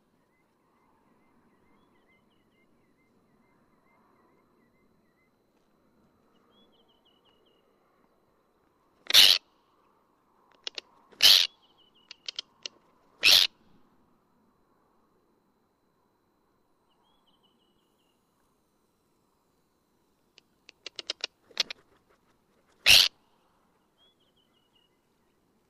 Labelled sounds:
Arctic Tern (Sterna paradisaea)
- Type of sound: alarmcalls